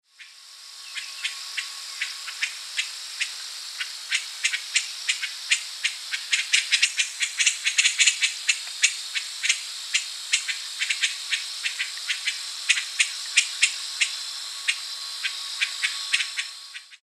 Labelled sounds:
Red-crowned Ant Tanager (Habia rubica)
- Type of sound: call
- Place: PP Mocona, Misiones, Argentina